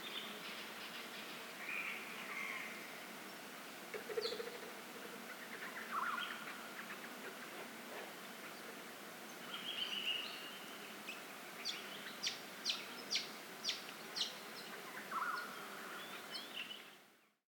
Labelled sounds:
White-plumed Honeyeater (Ptilotula penicillata)